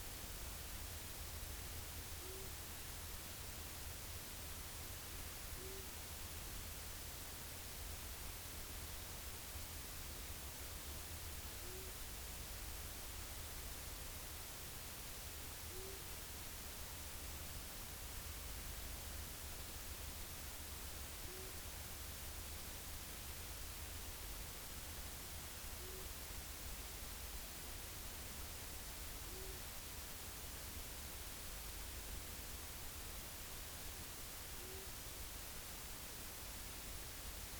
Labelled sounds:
Long-eared Owl (Asio otus)
- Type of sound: song